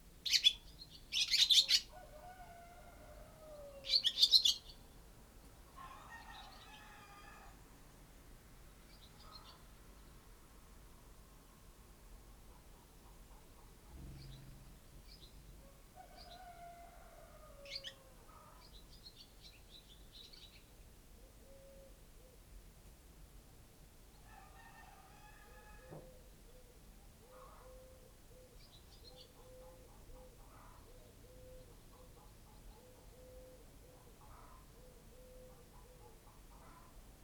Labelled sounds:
Barn Swallow (Hirundo rustica)
- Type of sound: song